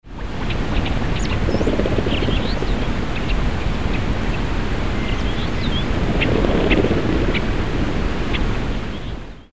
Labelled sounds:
Saffron-cowled Blackbird (Xanthopsar flavus)
- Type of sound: song
- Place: Perdices, Gualeguaychu, Entre Rios, Argentina
- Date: 2001-11-03